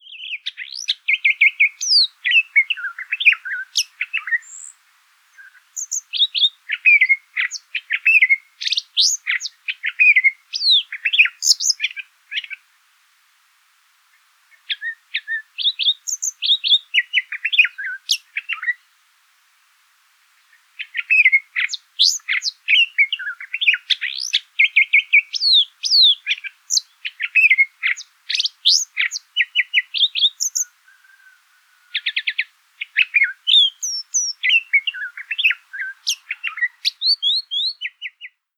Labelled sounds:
White-throated Robin-Chat (Cossypha humeralis)
- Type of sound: song
- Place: Klerksdorp, Southern DC, North West, South Africa
- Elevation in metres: 1400
- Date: 2019-08-03 16:30
- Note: Wonderful song from this bird. In thick thorn tree area. Wind noise reduced